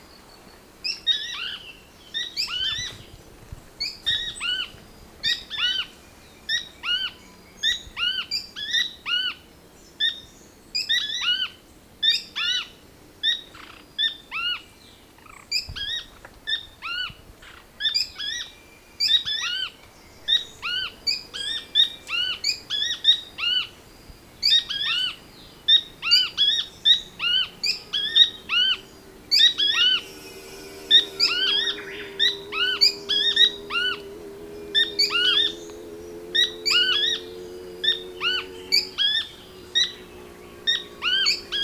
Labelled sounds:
Stripe-breasted Spinetail (Synallaxis cinnamomea)
- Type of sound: call